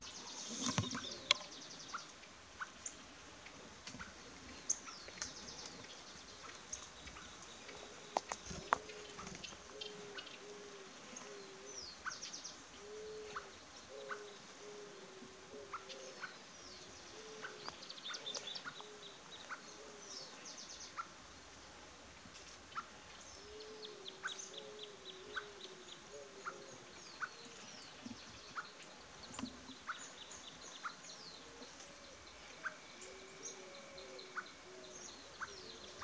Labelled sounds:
Creamy-bellied Thrush (Turdus amaurochalinus)
- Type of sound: call
- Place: Patagones, Buenos Aires, Argentina
- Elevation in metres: 10
- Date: 2017-01-03 08:00